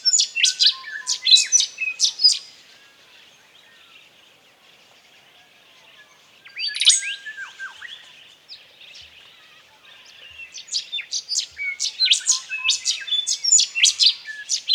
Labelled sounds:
Rufous Songlark (Cincloramphus mathewsi)